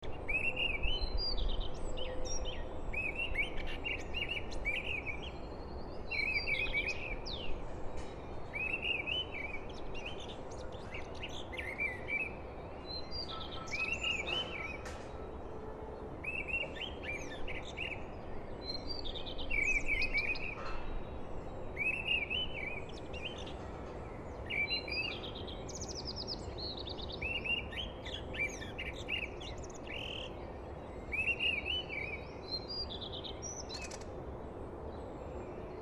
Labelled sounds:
Mistle Thrush (Turdus viscivorus)
- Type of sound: song
- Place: Mondragon, France
- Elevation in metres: 150
- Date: 2011-04-04 07:00